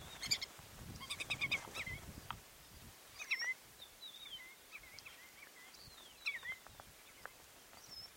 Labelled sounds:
Senegal Lapwing (Vanellus lugubris)
- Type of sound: call, flight call, song
- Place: Ol Pajeta Conservancy, Laikipia, Kenya
- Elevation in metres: 1800
- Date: 2015-05-02 17:00